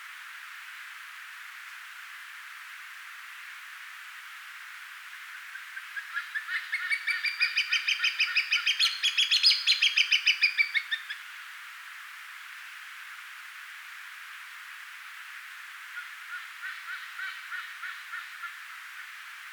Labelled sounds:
Crowned Hornbill (Lophoceros alboterminatus)
- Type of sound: song